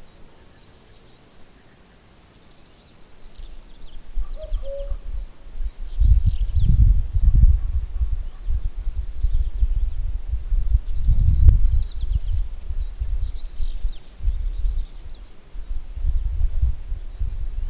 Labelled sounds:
Common Cuckoo (Cuculus canorus)
- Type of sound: song